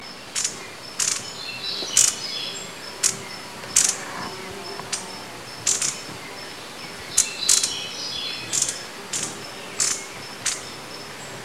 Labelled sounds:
Amethyst-throated Mountaingem (Lampornis amethystinus)
- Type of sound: call
- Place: Rancho El Cielo, Tamaulipas, Mexico
- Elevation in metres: 1000
- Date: 2000-06-04 11:00
- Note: ID certainty 90%. (Archiv. tape 103 side A track 20 seq. A)